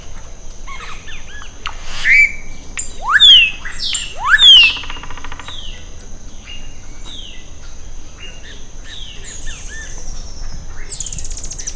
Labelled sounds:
Melodious Blackbird (Dives dives)
- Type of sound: song
- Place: Cristo Rey, Cayo District, Belize
- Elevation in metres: 110
- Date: 2023-04-23 06:46